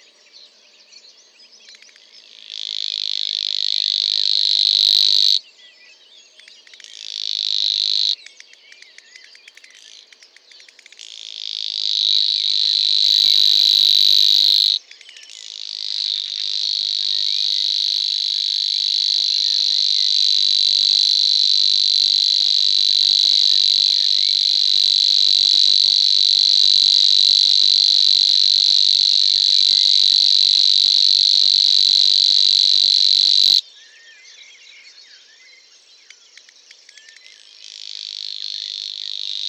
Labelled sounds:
Savi's Warbler (Locustella luscinioides)